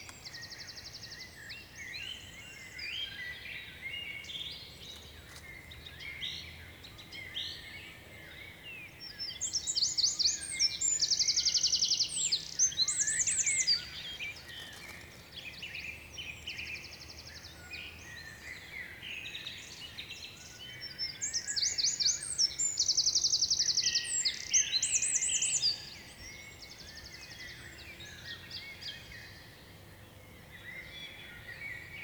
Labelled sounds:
Eurasian Wren (Troglodytes troglodytes)
- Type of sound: song